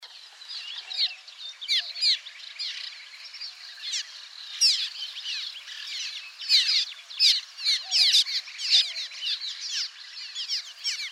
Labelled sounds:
American Cliff Swallow (Petrochelidon pyrrhonota)
- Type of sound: call
- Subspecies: melanogaster
- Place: Presa Chiculi, Rio Yaqui, Sonora, Mexico
- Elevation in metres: 40
- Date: 2018-05-09 08:14
- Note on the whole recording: a different, adjacent colony, 30-40 birds in flight at a time, with a brief period of protesting my presence near the colony in an irrigation structure, before settling down (nests were out of sight under me); colony no 2 of two recorded at this spot